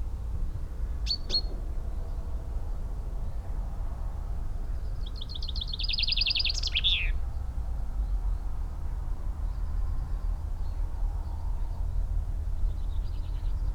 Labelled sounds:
Common Chaffinch (Fringilla coelebs)